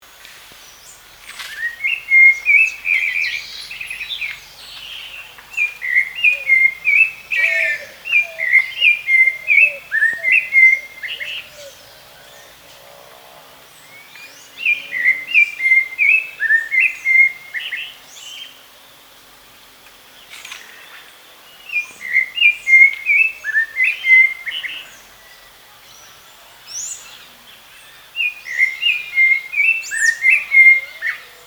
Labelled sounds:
Rufous-bellied Thrush (Turdus rufiventris)
- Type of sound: song
- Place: Reserva Ecológica de Guapi Açu (REGUA), RJ, Brazil
- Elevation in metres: 30
- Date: 2017-09-09 07:00
- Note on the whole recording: Singing from a large tree along a driveway, about 60ft from me